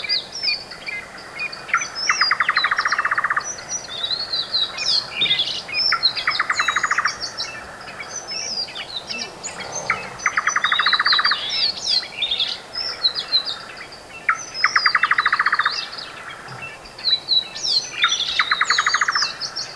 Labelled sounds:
Madagascar Nightjar (Caprimulgus madagascariensis)
- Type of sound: song